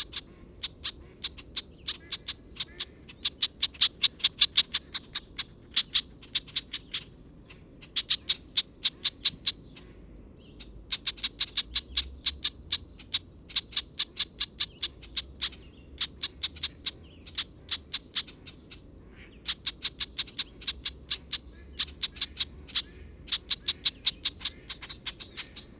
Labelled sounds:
Red-winged Blackbird (Agelaius phoeniceus)
- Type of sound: alarm call